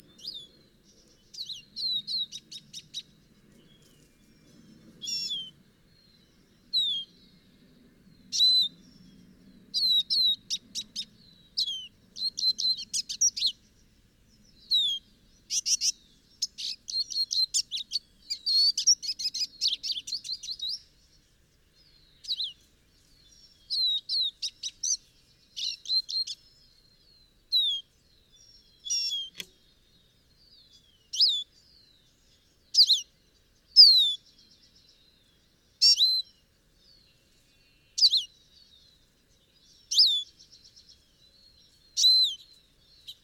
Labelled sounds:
Lesser Goldfinch (Spinus psaltria)
- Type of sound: call, song
- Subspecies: psaltria
- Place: Nabor Carillo, Estado de México, Mexico
- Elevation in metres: 2200
- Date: 2018-07-24 07:00